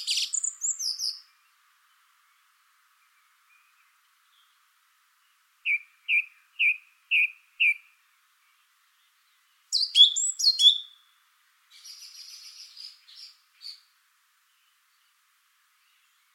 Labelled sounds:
Song Thrush (Turdus philomelos)
- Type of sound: song